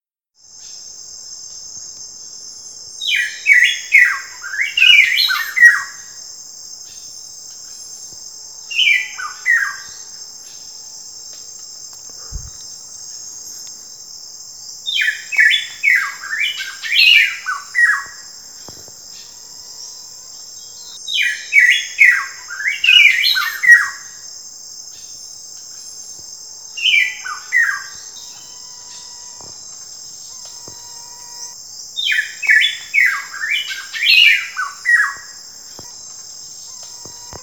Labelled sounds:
Rosy Thrush-tanager (Rhodinocichla rosea)
- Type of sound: song
- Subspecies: eximia
- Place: cordoncillo de volcan de Puntarenas, Costa Rica
- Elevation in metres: 750
- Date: 2016-09-18 06:00